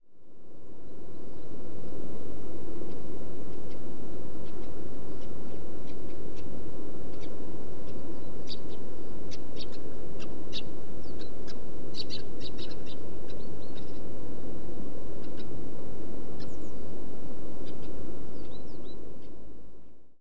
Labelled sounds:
Eurasian Tree Sparrow (Passer montanus)
- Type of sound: flight call
- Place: Landsort, Nynäshamn Municipality, Stockholms län, Sweden
- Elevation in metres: 10
- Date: 2022-09-30 07:00